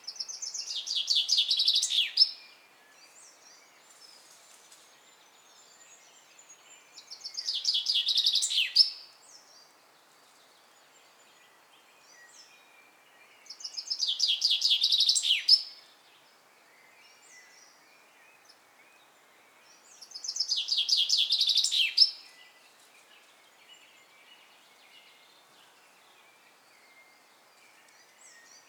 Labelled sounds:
Common Chaffinch (Fringilla coelebs)